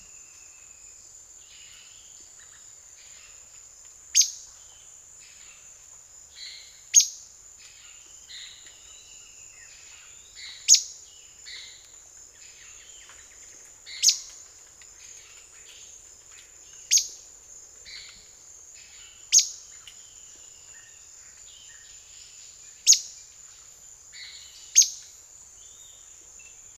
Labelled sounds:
Short-billed Leaftosser (Sclerurus rufigularis)
- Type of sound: call